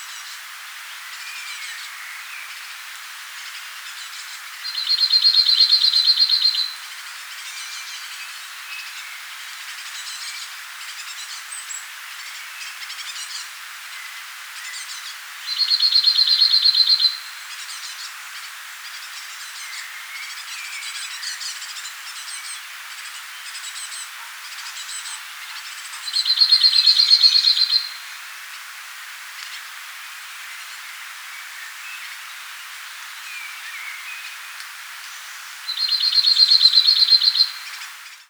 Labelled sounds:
Great Tit (Parus major)
- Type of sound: song